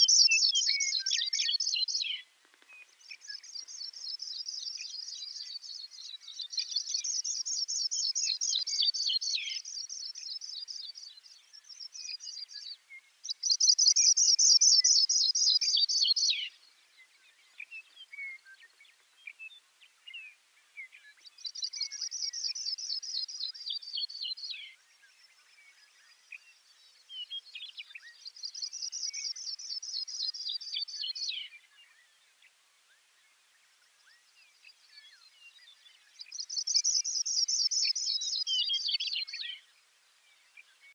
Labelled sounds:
Sprague's Pipit (Anthus spragueii)
- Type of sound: flight song